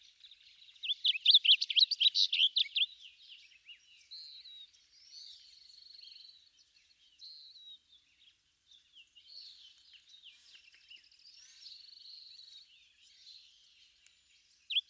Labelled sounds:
Blue Grosbeak (Passerina caerulea)
- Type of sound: song
- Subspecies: eurhyncha
- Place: San Pablo Etla, San Pablo Etla, Oaxaca, Mexico
- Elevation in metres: 1700
- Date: 2021-04-13 07:30